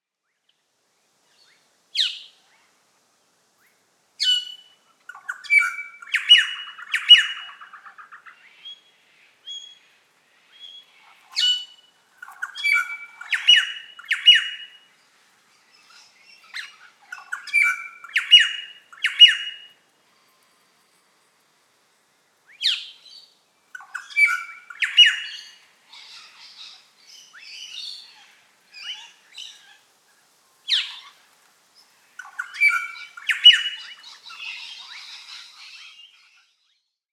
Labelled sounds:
Australasian Figbird (Sphecotheres vieilloti)
- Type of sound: song
- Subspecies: vieilloti
- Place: Dunoon, New South Wales, Australia
- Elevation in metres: 220
- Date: 2015-10-16 16:00